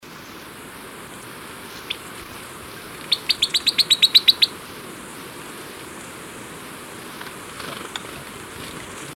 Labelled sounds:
White-throated Tyrannulet (Mecocerculus leucophrys)
- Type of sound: call
- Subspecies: rufomarginatus
- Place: Pichincha: Loma Yanayacu Polylepis forest, Volcán Pichincha, Ecuador
- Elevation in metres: 3700
- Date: 1992-10-14